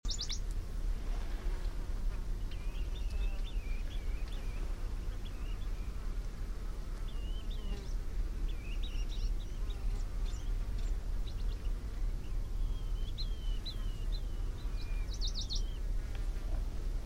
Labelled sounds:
Western Bonelli's Warbler (Phylloscopus bonelli)
- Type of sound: song
- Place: Oued Jenna, Aousserd road, Morocco
- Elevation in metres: 280
- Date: 2017-03-11 08:30
- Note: Two brief snatches of subsong from a migrant present in the acacias along the wadi